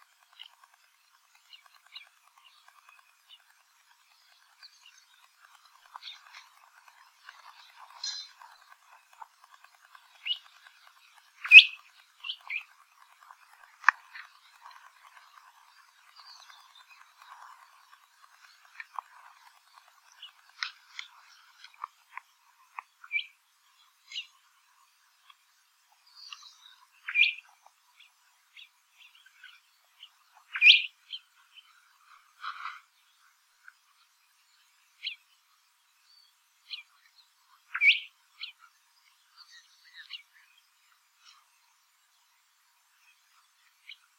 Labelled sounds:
Somali Starling (Onychognathus blythii)
- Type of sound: call